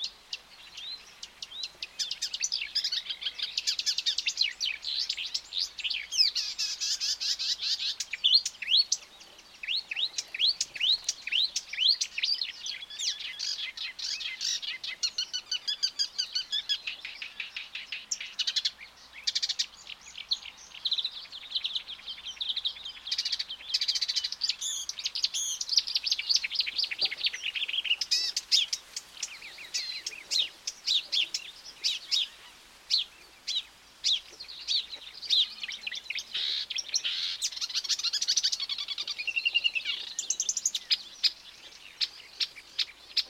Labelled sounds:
Marsh Warbler (Acrocephalus palustris)
- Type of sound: song